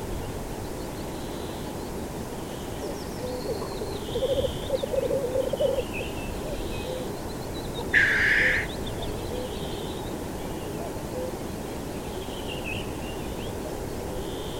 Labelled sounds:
Black Grouse (Lyrurus tetrix)
- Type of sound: song